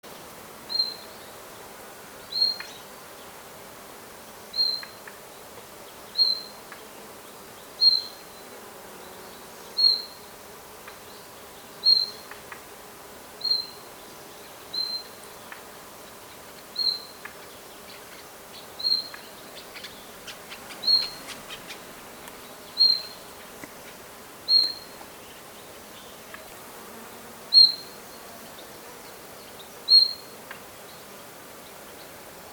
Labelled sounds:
Thrush Nightingale (Luscinia luscinia)
- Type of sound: call
- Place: Toysi, Batyrevskiy rayon, Chuvash Republic, Russian Federation
- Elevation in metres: 90
- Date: 2014-07-25 08:00